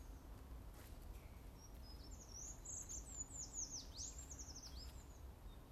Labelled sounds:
Eurasian Treecreeper (Certhia familiaris)
- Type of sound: imitation, song
- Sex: male
- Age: adult
- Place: Allonzier-la-Caille, Haute-Savoie, Auvergne-Rhône-Alpes, France
- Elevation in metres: 700
- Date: 2018-12-26 15:00
- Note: Song begins with imitation of song of Certhia brachydactyla and finishes with typical C. familiaris song